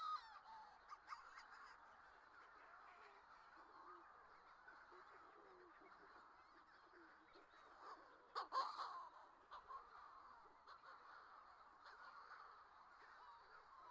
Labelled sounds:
Manx Shearwater (Puffinus puffinus)